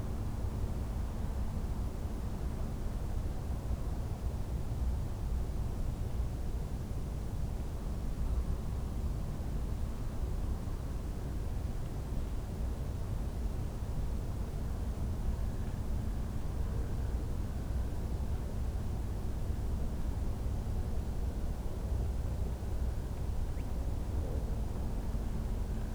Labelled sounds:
Spotted Crake (Porzana porzana)
- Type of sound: nocturnal flight call